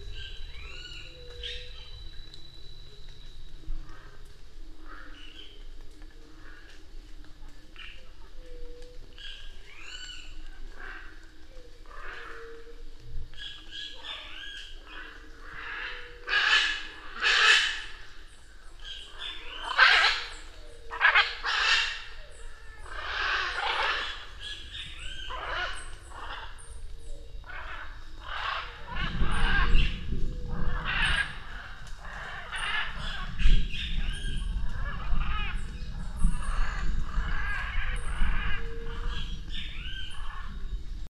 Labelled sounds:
Blue-and-yellow Macaw (Ara ararauna)
- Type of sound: call